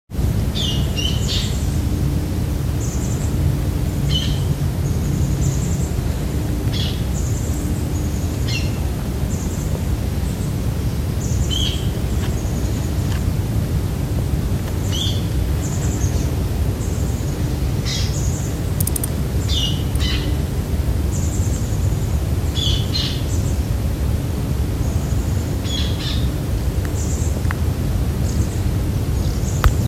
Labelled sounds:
Virginia Rail (Rallus limicola)
- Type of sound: call
- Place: Myrtletown, Humboldt County, California, United States
- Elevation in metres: 10
- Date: 2022-09-09 08:30